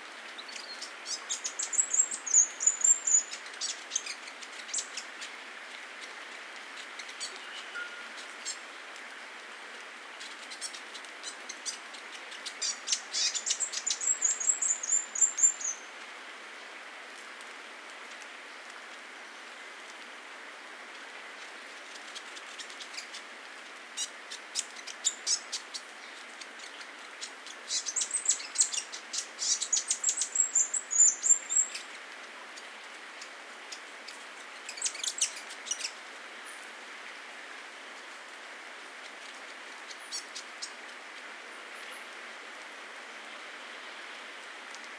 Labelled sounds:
New Zealand Fantail (Rhipidura fuliginosa)
- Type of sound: song